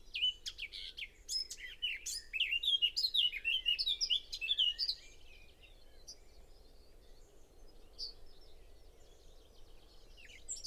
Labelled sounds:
Eurasian Blackcap (Sylvia atricapilla)
- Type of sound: song